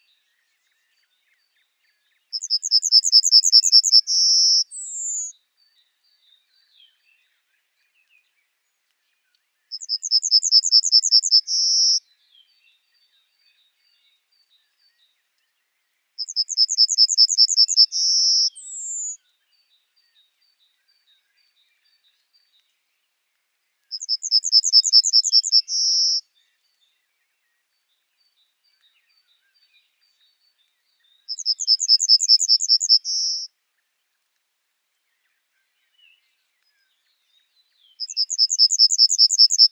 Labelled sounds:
Yellowhammer (Emberiza citrinella)
- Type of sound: song